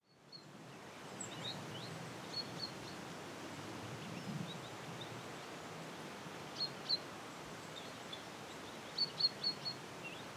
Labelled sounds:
Great Tit (Parus major)
- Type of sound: call
- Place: High Peak District (near Barber Booth), Derbyshire, England, United Kingdom
- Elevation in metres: 260
- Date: 2018-09-09 10:00
- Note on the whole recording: Recording amplified, and enhanced with noise-reduction. Recording made on Sennheiser MKE600 and Tascam DR70D